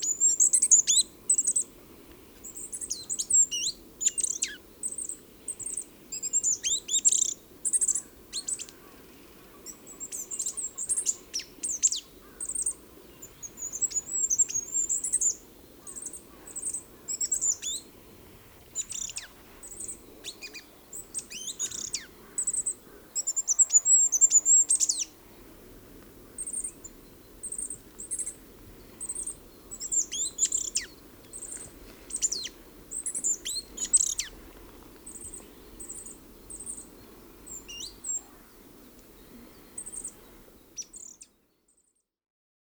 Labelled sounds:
Goldcrest (Regulus regulus)
- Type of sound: song